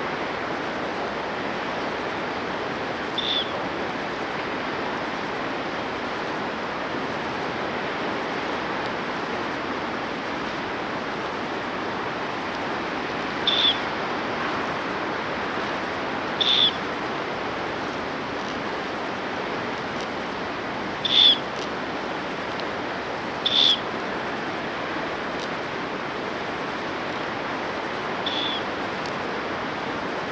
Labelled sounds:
Dunlin (Calidris alpina)